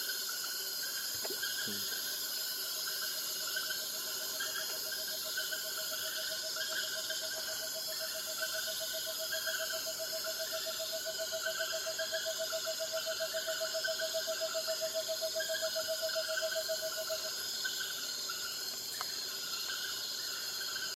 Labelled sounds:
Tawny-bellied Screech Owl (Megascops watsonii)
- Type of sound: song
- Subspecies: watsonii
- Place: Finca Los Higuerones, Vereda Salado Grande, Puerto Leguízamo, Putumayo, Colombia
- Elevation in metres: 180
- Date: 2017-03-27 20:30